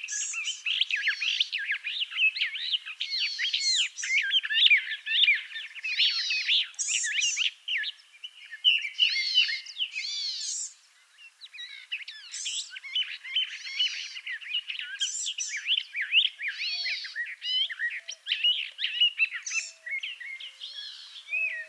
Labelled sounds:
Grey Thrasher (Toxostoma cinereum)